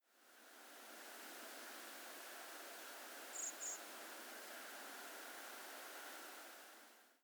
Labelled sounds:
Common Blackbird (Turdus merula)
- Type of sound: flight call
- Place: Tychy Hetmańska (near Tychy), Tychy, śląskie, Poland
- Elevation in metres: 260
- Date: 2019-09-23 04:03
- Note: Nocturnal recording in the city, high pass filter 2000Hz 6 dB, ZOOM H1n